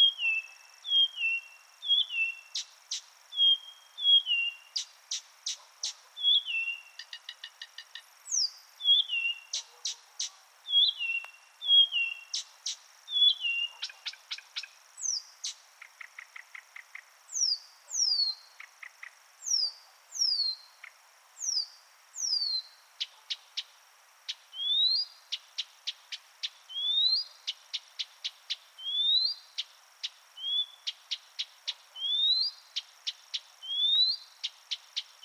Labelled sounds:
Blyth's Reed Warbler (Acrocephalus dumetorum)
- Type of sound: song